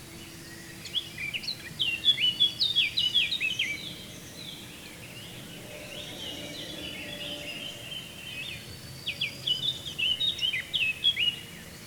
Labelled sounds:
Eurasian Blackcap (Sylvia atricapilla)
- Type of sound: song